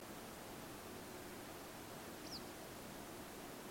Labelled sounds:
Western Yellow Wagtail (Motacilla flava)
- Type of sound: call, flight call, nocturnal flight call
- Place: Driel, Overbetuwe, Gelderland, Netherlands
- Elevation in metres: 10
- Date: 2018-08-31 04:15